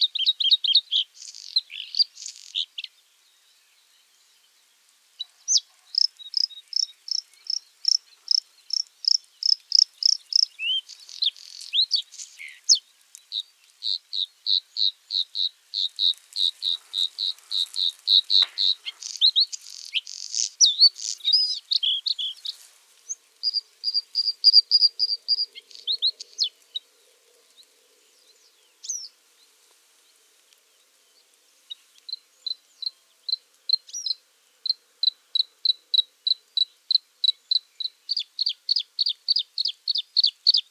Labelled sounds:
Bluethroat (Luscinia svecica)
- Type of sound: song